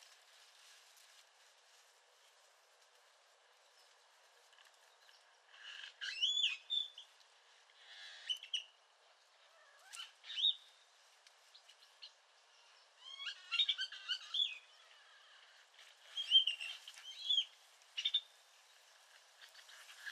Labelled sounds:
Great-tailed Grackle (Quiscalus mexicanus)